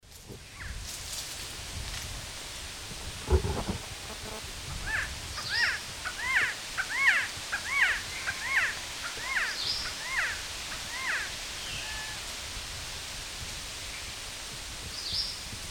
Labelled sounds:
Resplendent Quetzal (Pharomachrus mocinno)
- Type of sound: call
- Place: Selva Negra, Nicaragua
- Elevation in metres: 1400
- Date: 2011-03-30